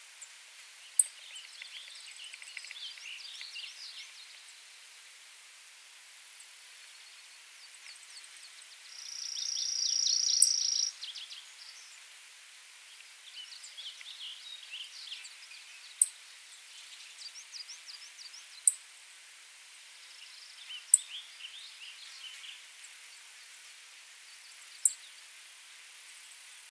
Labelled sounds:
Chipping Sparrow (Spizella passerina)